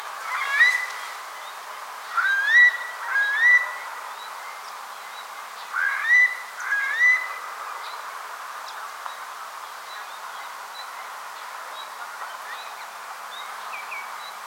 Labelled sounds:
Eurasian Curlew (Numenius arquata)
- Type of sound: flight call
- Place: L'Alt Empordà (near Castelló d'Empúries), Girona, Catalunya, Spain
- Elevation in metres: 0
- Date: 2016-08-14 06:30